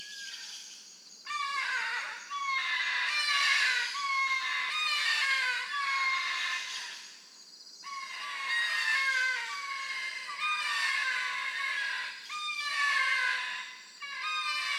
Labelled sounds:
Red-throated Caracara (Ibycter americanus)
- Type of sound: alarm call, song
- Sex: male
- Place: Manaus, Amazonas, Brazil
- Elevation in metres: 100
- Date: 2013-05-09 09:00